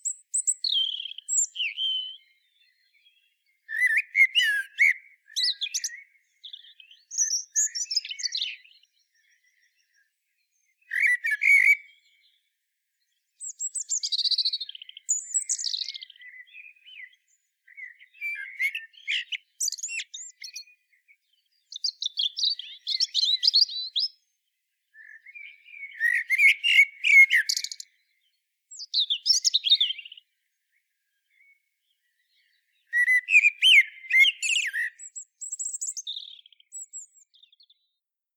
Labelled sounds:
Common Blackbird (Turdus merula)
- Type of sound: song